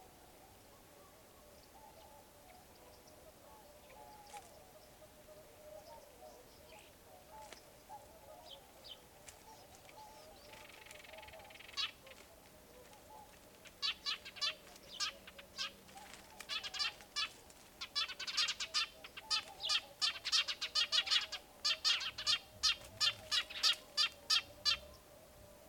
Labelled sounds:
Eurasian Tree Sparrow (Passer montanus)
- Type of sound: call